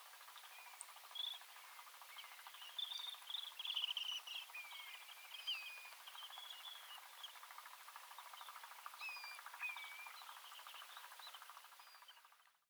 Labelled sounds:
Lesser Sand Plover (Charadrius mongolus)
- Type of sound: call